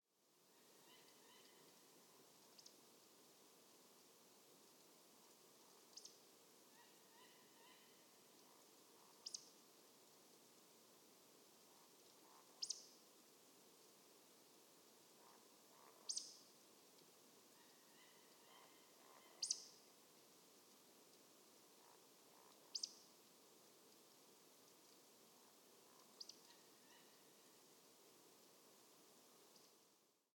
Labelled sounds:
Eurasian Woodcock (Scolopax rusticola)
- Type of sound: 'roding' sound
- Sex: male
- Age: adult
- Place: Llavorsi (near Llavorsí), Lérida, Cataluña, Spain
- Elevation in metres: 800
- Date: 2021-05-08 05:00